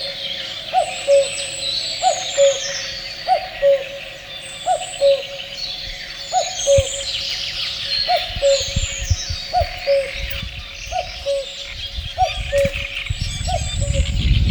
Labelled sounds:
Common Cuckoo (Cuculus canorus)
- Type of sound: call